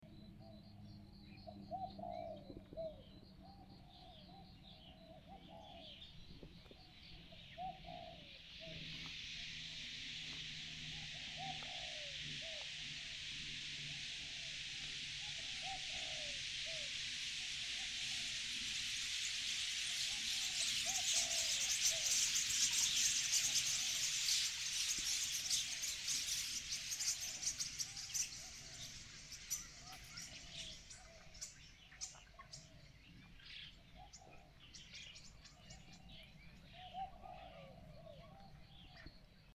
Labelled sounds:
White-cheeked Starling (Spodiopsar cineraceus)
- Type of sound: call
- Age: adult
- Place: 瀛东村, Shanghai, Shanghai, China
- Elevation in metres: 0
- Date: 2023-10-14 05:40
- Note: 椋鸟群起床